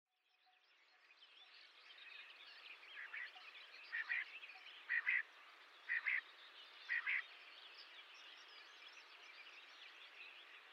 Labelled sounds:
Common Quail (Coturnix coturnix)
- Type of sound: song
- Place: San Emiliano, León, Spain
- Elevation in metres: 1300
- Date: 2021-06-29 10:30